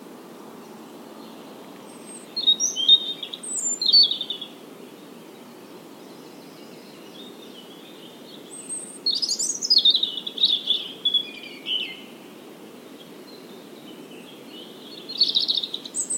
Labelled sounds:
European Robin (Erithacus rubecula)
- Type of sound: song